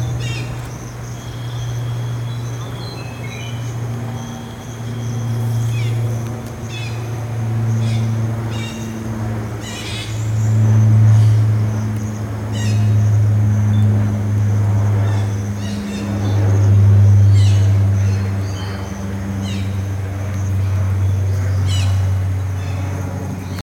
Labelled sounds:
Long-tailed Parakeet (Psittacula longicauda)
- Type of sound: call